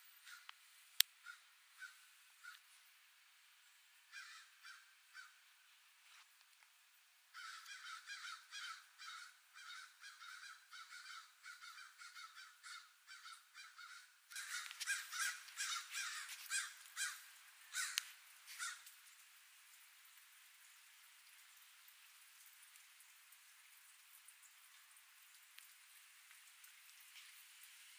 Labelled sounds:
American Crow (Corvus brachyrhynchos)